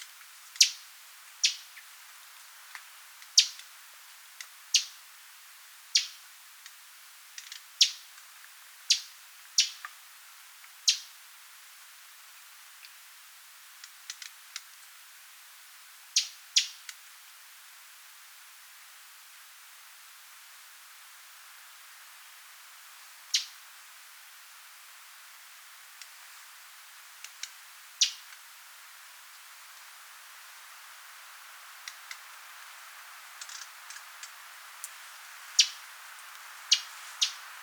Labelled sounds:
Evergreen Forest Warbler (Bradypterus lopezi)
- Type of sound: call